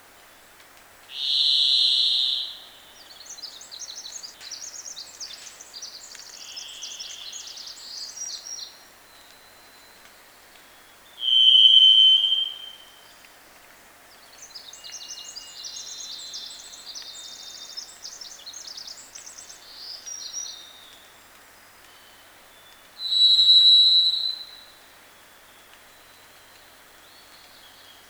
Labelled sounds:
Varied Thrush (Ixoreus naevius)
- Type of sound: song